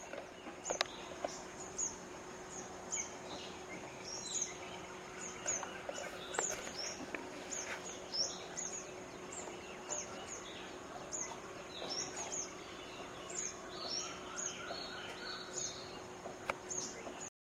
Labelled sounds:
Purple-rumped Sunbird (Leptocoma zeylonica)
- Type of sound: call
- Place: Bidhan Park, Durgapur, Bardhaman, West Bengal, India
- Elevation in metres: 80
- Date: 2013-06-08 12:30